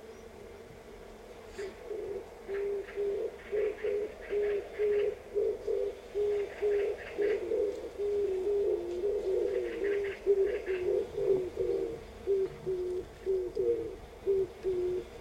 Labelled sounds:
Oriental Turtle Dove (Streptopelia orientalis)
- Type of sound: song